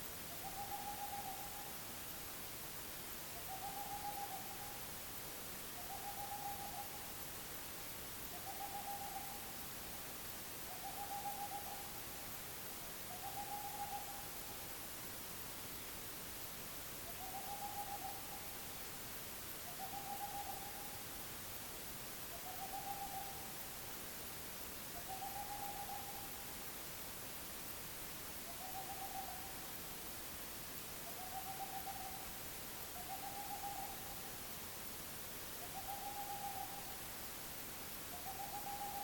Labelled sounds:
Boreal Owl (Aegolius funereus)
- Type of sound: song